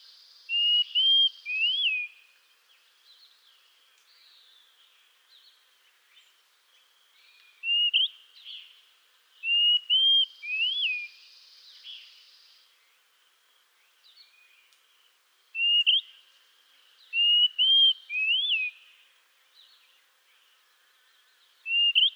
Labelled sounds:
Greater Pewee (Contopus pertinax)
- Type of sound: song